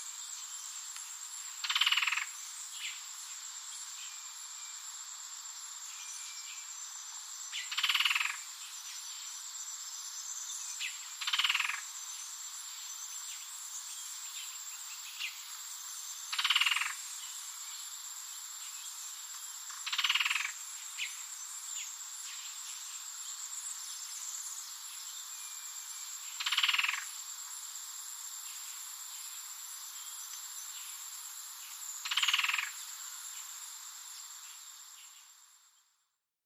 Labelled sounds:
Slaty Spinetail (Synallaxis brachyura)
- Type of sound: song
- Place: Reserva Mangaloma, Pichincha, Ecuador
- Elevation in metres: 850
- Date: 2015-03-31 06:30